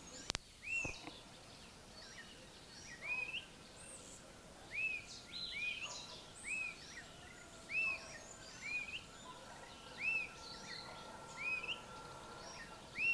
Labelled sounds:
Smoke-colored Pewee (Contopus fumigatus)
- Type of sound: song